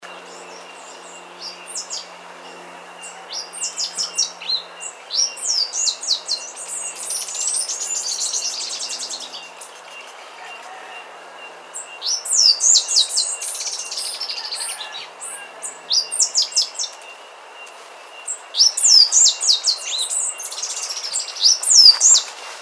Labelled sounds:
Yellow-headed Brushfinch (Atlapetes flaviceps)
- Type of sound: song
- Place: Finca Agroturistica Dulima, LLanitos, Ibague, Tolima, Colombia
- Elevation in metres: 1700
- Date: 2022-02-02 06:38